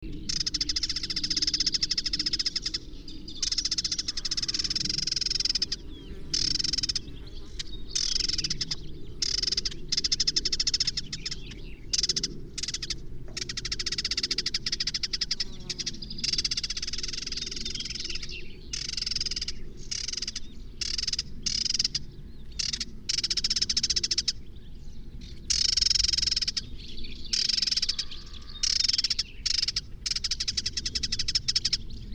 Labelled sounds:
Menetries's Warbler (Curruca mystacea)
- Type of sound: alarm call
- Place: Kakheti, Georgia
- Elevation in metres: 380
- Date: 2009-06-01 09:30